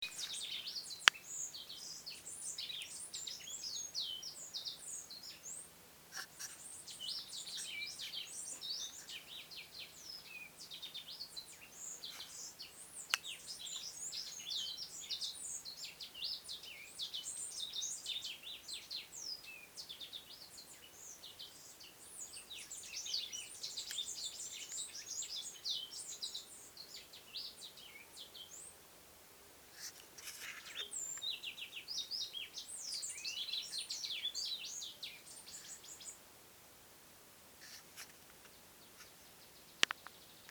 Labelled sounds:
Pale-naped Brushfinch (Atlapetes pallidinucha)
- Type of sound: song
- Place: Sopó, Cundinamarca- Colombia, Colombia
- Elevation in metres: 2900
- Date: 2013-01-06 07:00